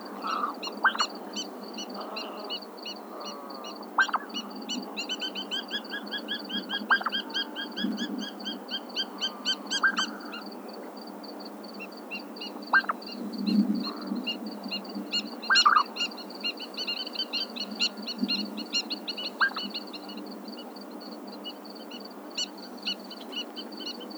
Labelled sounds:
Lichtenstein's Sandgrouse (Pterocles lichtensteinii)